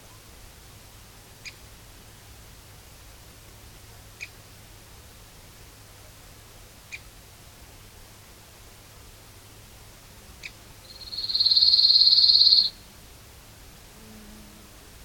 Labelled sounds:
Cirl Bunting (Emberiza cirlus)
- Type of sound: song